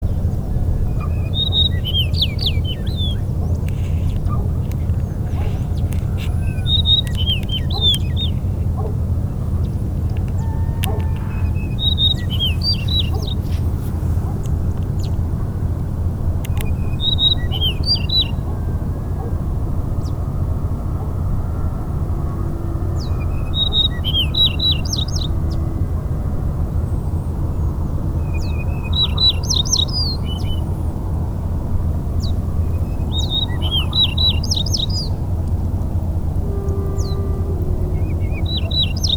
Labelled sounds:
Yellow-breasted Bunting (Emberiza aureola)
- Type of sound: song
- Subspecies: ornata
- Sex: male
- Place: Russian Federation Sibirtsevo, Chernigovskiy rayon, Primorskiy kray, Russian Federation
- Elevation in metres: 70
- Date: 2015-05-01 08:00